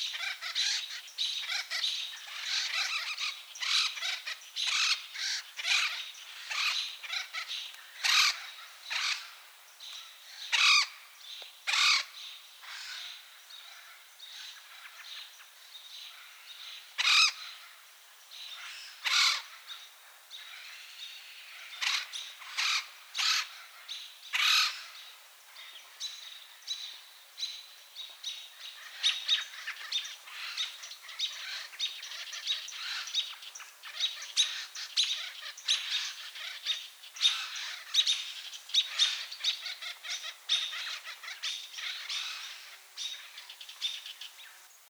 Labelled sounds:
American Robin (Turdus migratorius)
- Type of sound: alarm call